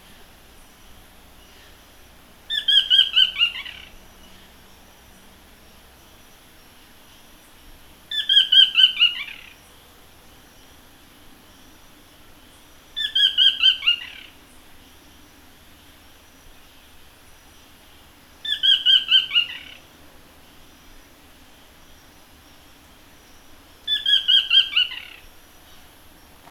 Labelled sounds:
Buff-throated Foliage-gleaner (Automolus ochrolaemus)
- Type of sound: song